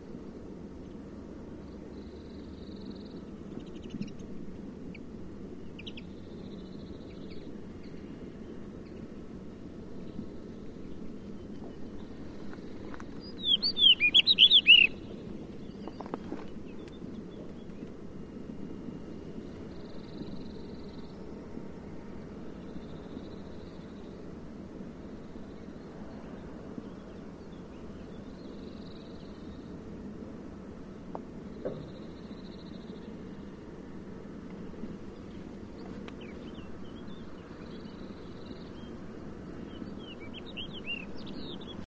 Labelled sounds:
Common Rock Thrush (Monticola saxatilis)
- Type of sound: song